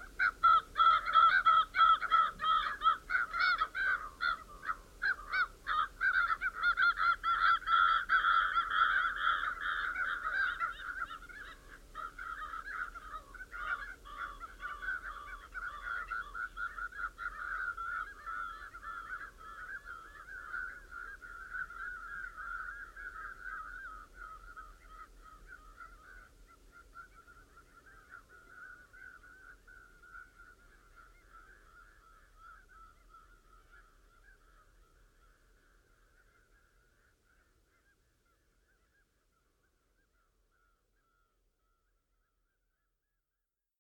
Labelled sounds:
Slender-billed Gull (Chroicocephalus genei)
- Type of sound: nocturnal flight call